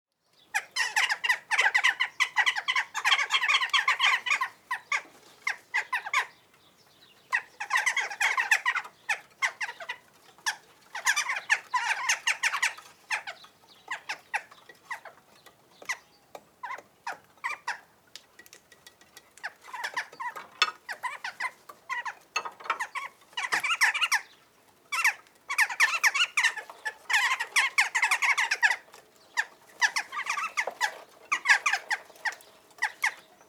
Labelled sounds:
Western Jackdaw (Coloeus monedula)
- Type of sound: call, flight call
- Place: Cordes-sur-Ciel, Tarn, Occitanie, France
- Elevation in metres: 280
- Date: 2023-01-08 11:05
- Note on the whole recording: High-pass filtered . ls5 + internal mics